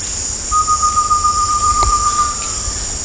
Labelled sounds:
Amazonian Pygmy Owl (Glaucidium hardyi)
- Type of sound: call
- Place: Cocha Cashu Biological Station, Manu National Park, Peru
- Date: 2001-08-22
- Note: single burst of call-notes. Habitat: Evergreen lowland forest, Flood plain forest. Ref: CC3B226